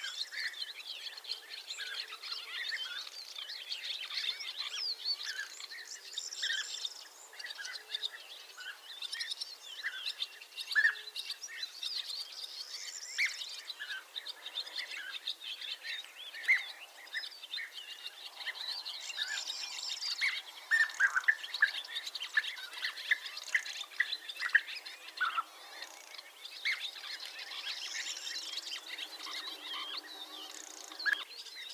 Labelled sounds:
European Bee-eater (Merops apiaster)